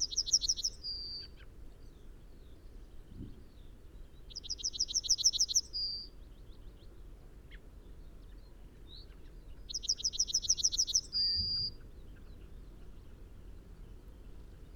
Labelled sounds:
Yellowhammer (Emberiza citrinella)
- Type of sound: song